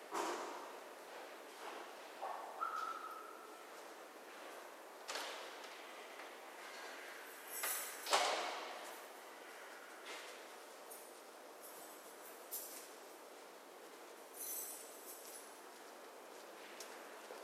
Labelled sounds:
Hooded Crow (Corvus cornix)